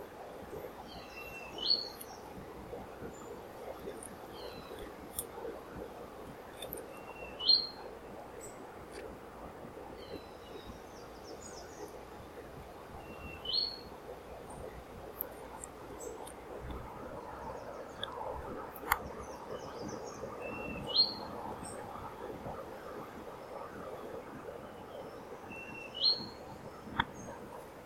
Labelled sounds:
Peruvian Tyrannulet (Zimmerius viridiflavus)
- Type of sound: call
- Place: El Afluente, Rioja, San Martín, Peru
- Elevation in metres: 1400
- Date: 2019-07-02 12:00